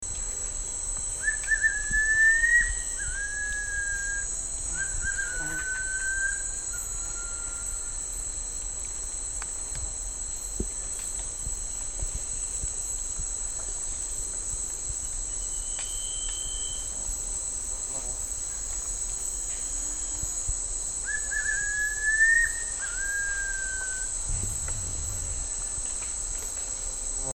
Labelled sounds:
Western Striolated Puffbird (Nystalus obamai)
- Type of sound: song
- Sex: female, male
- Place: Canutama, Amazonas, Brazil
- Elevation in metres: 80
- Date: 2018-07-28 09:30